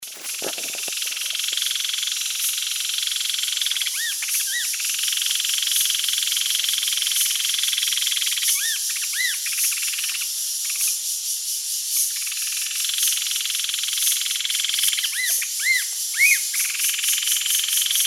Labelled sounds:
Pale-browed Treehunter (Cichlocolaptes leucophrus)
- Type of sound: song
- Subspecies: leucophrus
- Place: Boa Nova, Wet Forest, state of Bahia, Brazil
- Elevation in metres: 900
- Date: 2013-01-27 13:00
- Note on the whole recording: Agitated response to playback by an individual perched about 5m up in semi-humid ridgetop forest with some grassy openings surrounded by smaller trees. Simultaneously being recorded by Bret Whitney and Marcelo Padua